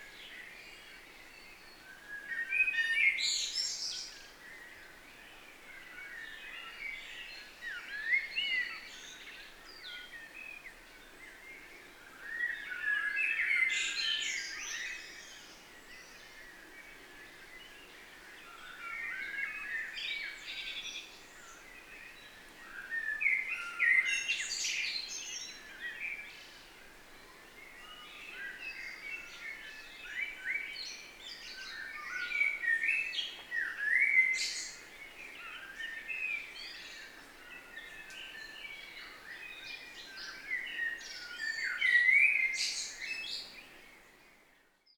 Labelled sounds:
Common Blackbird (Turdus merula)
- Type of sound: song